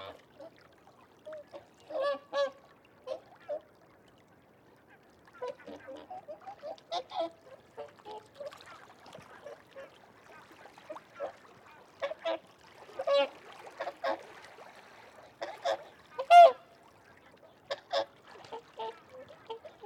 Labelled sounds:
Whooper Swan (Cygnus cygnus)
- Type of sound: call